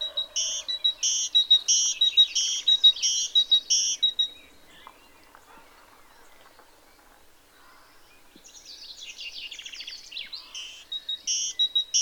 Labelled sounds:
Great Tit (Parus major)
- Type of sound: song